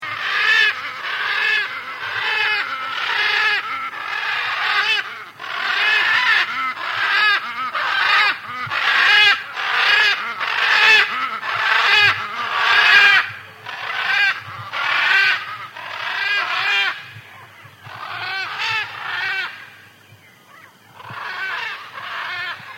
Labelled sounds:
Blue-and-yellow Macaw (Ara ararauna)
- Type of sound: flight call
- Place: Bolivia General location in Beni department, Beni, Bolivia
- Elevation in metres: 125
- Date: 1998-06-16 17:58